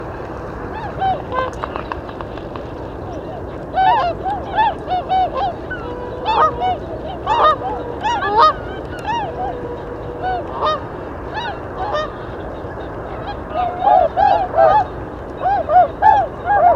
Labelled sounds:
Tundra Swan (Cygnus columbianus)
- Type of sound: call
- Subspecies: bewickii
- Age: adult
- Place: Natuurgebied Willeskop. (near Oudewater), Oudewater, Utrecht, Netherlands
- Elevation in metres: 0
- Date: 2021-01-07 8:40
- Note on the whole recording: The swans were calling more frequently before leaving the lake (like they were asking if everybody is ready). They left in four groups. The Greater Canada Goose is left behind